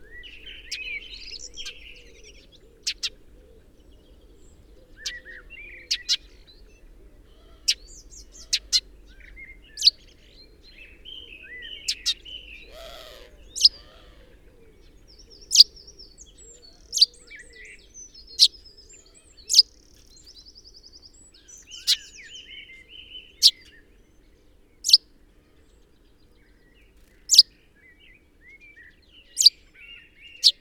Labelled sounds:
Eurasian Tree Sparrow (Passer montanus)